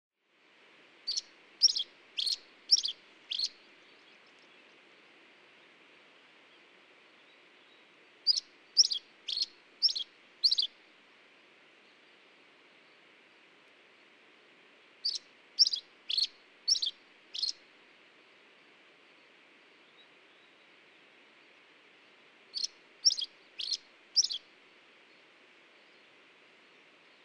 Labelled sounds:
Grey-hooded Sierra Finch (Phrygilus gayi)
- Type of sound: song
- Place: El Yeso road (lower part), Región Metropolitana, Chile
- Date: 2018-11-30 07:00